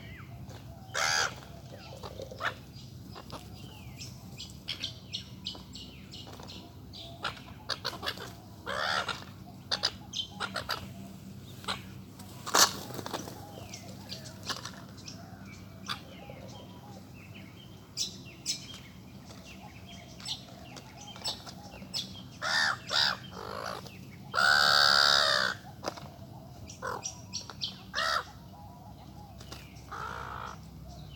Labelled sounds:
Silver Gull (Chroicocephalus novaehollandiae)
- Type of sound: call
- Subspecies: forsteri
- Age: adult
- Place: Nightcliff, Northern Territory, Australia
- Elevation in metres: 10
- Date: 2022-08-21 07:07
- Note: aggressive calls from birds fighting over food in carpark (discarded junk food containers an be heard rattling as they are dragged across ground)